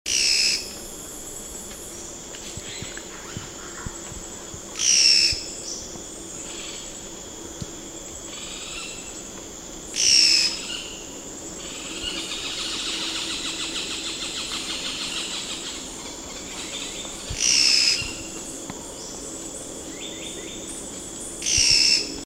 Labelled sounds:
Double-banded Pygmy Tyrant (Lophotriccus vitiosus)
- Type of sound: song
- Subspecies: affinis
- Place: Allpahuayo Mishana National Reserve, Loreto, Peru
- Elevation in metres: 100
- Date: 2008-11-28 10:00